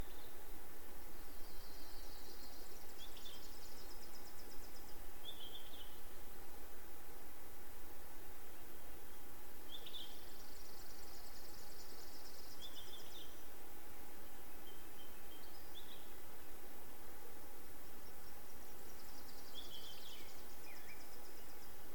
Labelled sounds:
Pine Grosbeak (Pinicola enucleator)
- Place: Inuvik, Unorganized (near Norman Wells), Inuvik Region, Northwest Territories, Canada
- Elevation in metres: 80
- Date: 2017-06-29 06:25
- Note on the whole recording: Not sure on the squeaky call that goes through out. Weird WETA?